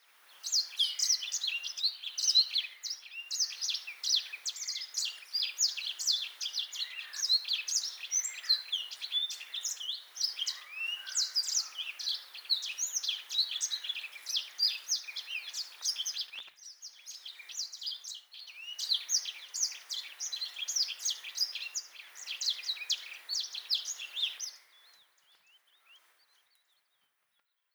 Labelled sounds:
White-rumped Seedeater (Crithagra leucopygia)
- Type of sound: song
- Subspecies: riggenbachi
- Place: Langue de Barbarie NP, Saint-Louis, Senegal
- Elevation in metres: 0
- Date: 2019-04-21 09:30